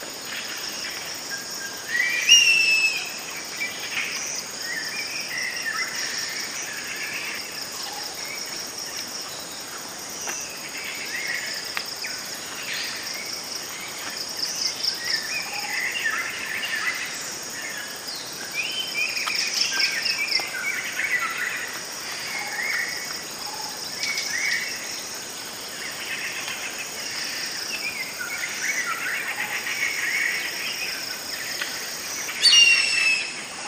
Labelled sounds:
Indian Grey Hornbill (Ocyceros birostris)
- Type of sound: call
- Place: Ghodaghodi Lake Area, Community forest Magi, Nepal
- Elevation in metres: 200
- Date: 2015-07-23 09:30